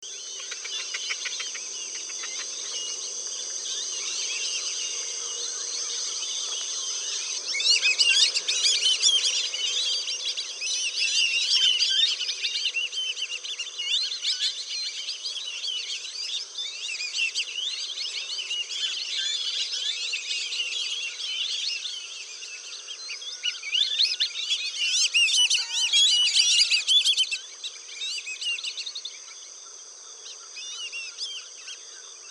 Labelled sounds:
Black-bellied Whistling Duck (Dendrocygna autumnalis)
- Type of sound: call
- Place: Puntarenas, Costa Rica
- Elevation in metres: 20
- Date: 1997-12-05